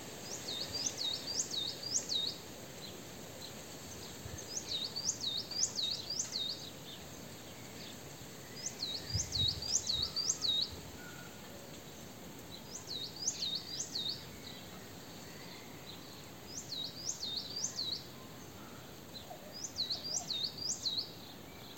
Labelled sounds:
Coal Tit (Periparus ater)
- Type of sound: song